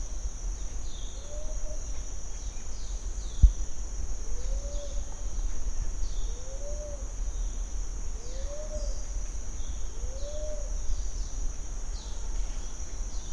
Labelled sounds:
Little Cuckoo-Dove (Macropygia ruficeps)
- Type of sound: song